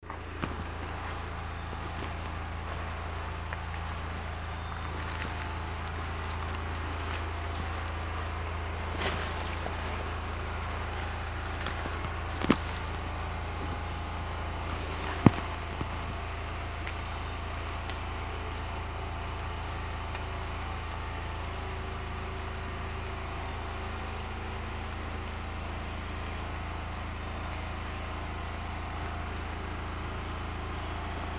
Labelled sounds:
Lazuline Sabrewing (Campylopterus falcatus)
- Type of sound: call
- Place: Below RNA El Dorado, Sierra de Santa Marta, Magdalena, Colombia
- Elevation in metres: 1800
- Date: 2017-03-27 06:00